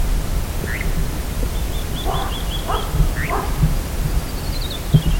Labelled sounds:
European Nightjar (Caprimulgus europaeus)
- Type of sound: flight call
- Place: Hel, pucki, pomorskie, Poland
- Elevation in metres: 3
- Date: 2016-06-15 00:00